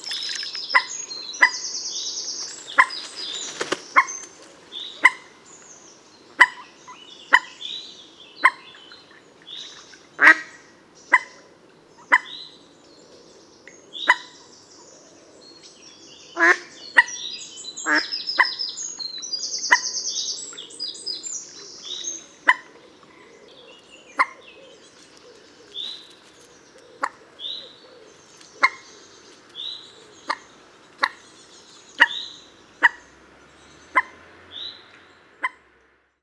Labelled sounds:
Common Moorhen (Gallinula chloropus)
- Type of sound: call